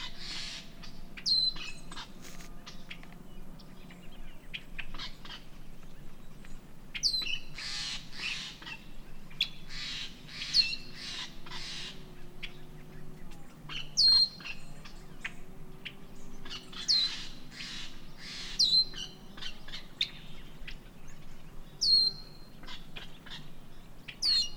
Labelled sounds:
Red-winged Blackbird (Agelaius phoeniceus)